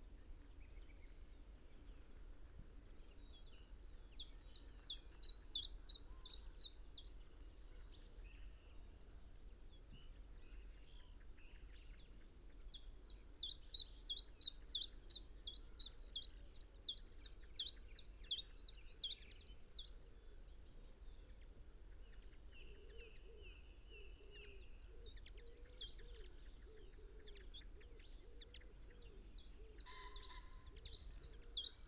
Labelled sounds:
Common Chiffchaff (Phylloscopus collybita)
- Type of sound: song